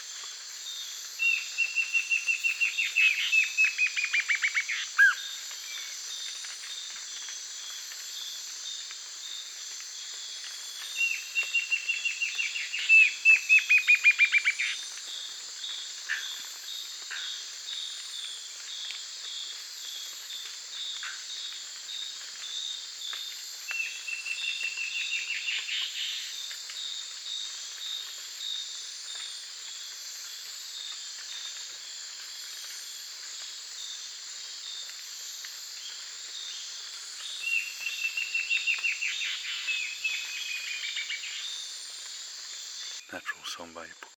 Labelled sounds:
Spix's Warbling Antbird (Hypocnemis striata)
- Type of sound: song